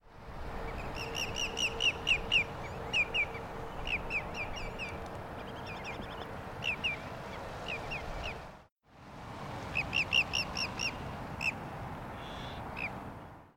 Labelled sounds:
Common Greenshank (Tringa nebularia)
- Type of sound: call, flight call
- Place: Abu Dhabi Golf Club, Abu Dhabi, United Arab Emirates
- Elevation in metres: 10
- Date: 2019-10-03 18:00